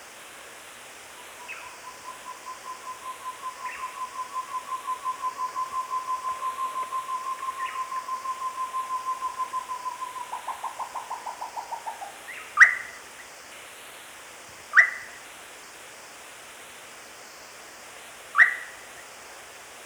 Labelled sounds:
Short-tailed Antthrush (Chamaeza campanisona)
- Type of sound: call, song
- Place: Praia de Panaióca, Ilha Grande, Angra dos Reis, Rio de Janeiro, Brazil
- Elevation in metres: 155
- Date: 1997-06-13 10:20
- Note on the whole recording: DCB 166-11